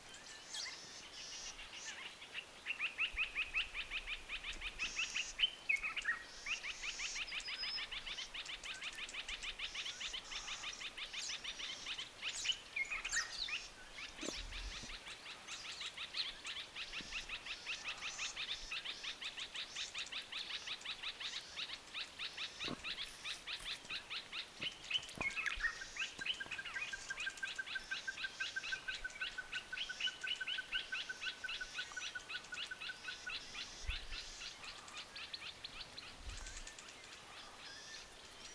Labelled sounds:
Dark-capped Bulbul (Pycnonotus tricolor)
- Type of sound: call
- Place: Blouberg gravel rd, haenertsburg, Limpopo, South Africa
- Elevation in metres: 1400
- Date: 2023-02-12 08:00